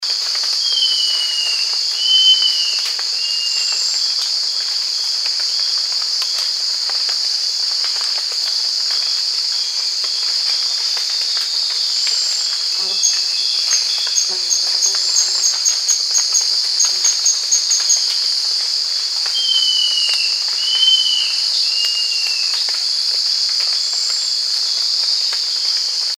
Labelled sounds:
Pale-faced Bare-eye (Phlegopsis borbae)
- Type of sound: song
- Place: TI Coatá-Laranjal, south of Borba, AM, Brazil
- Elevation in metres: 30
- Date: 2006-02-07 07:00
- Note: Not at antswarm, moving with Rhegmatorhina hoffmansi